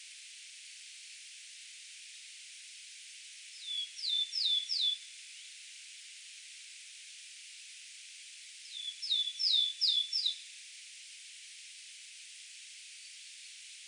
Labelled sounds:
Willow Tit (Poecile montanus)
- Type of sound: song